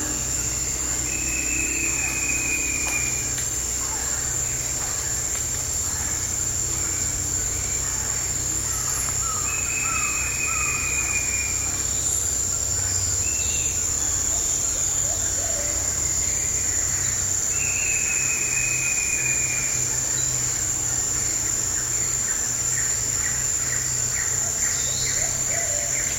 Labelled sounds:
Black-throated Trogon (Trogon rufus)
- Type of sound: song